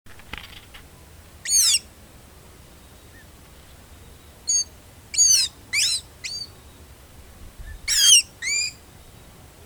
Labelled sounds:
Glaucous Tanager (Thraupis glaucocolpa)
- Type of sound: song
- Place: Coloso, Sucre, Montes de Maria, Colombia
- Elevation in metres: 1500
- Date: 2011-08-08 08:00